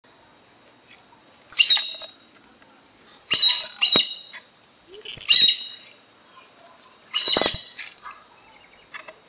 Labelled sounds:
Chestnut-eared Aracari (Pteroglossus castanotis)
- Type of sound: call, song
- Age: adult
- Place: Santa Rita do Novo Destino, Goiás, Chácara Jayrson, Brazil
- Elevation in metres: 500
- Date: 2021-02-01 9:10